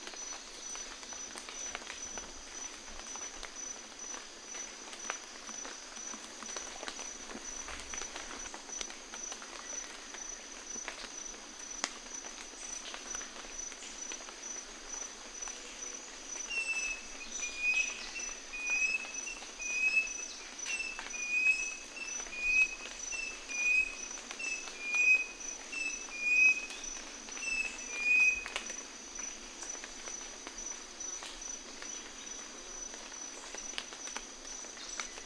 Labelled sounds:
Cinereous Mourner (Laniocera hypopyrra)
- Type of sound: song